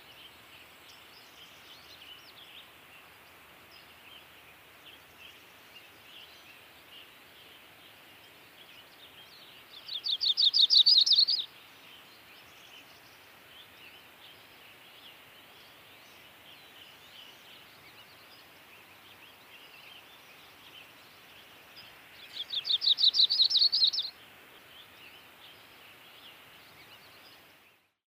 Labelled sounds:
Audubon's Warbler (Setophaga auduboni)
- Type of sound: song